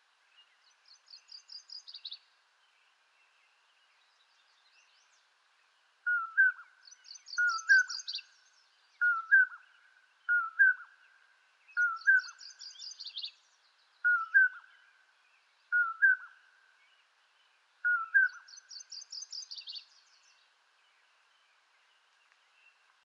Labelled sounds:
Common Poorwill (Phalaenoptilus nuttallii)
- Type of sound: song